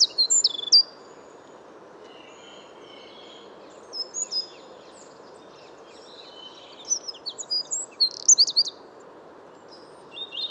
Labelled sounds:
Eurasian Wren (Troglodytes troglodytes)
- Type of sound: song